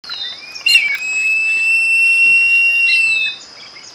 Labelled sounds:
Black-collared Hawk (Busarellus nigricollis)
- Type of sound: flight call, song
- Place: Piscicultura - Goiânia, Goiânia, Goiás, Brazil
- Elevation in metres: 700
- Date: 2017-10-26 08:20